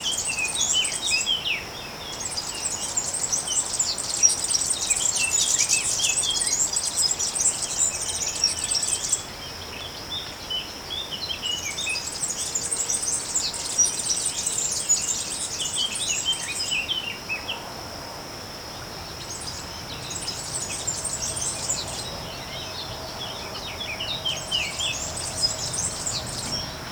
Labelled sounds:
European Serin (Serinus serinus)
- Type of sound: song
- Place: Santiago (near Tavira), Tavira, Faro, Portugal
- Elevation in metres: 10
- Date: 2019-05-02 19:13